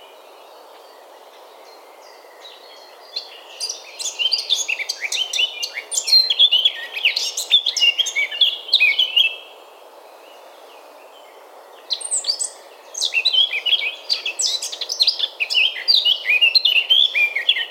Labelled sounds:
Eurasian Blackcap (Sylvia atricapilla)
- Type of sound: song